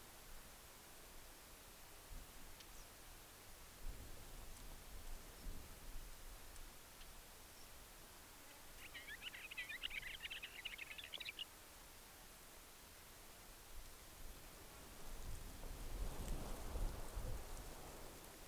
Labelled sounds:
Booted Warbler (Iduna caligata)
- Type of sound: song